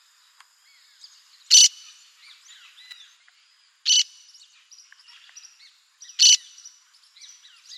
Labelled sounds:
Tui Parakeet (Brotogeris sanctithomae)
- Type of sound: call
- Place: Explorama Lodge, Loreto, Peru
- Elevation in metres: 100
- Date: 2015-05-20 16:00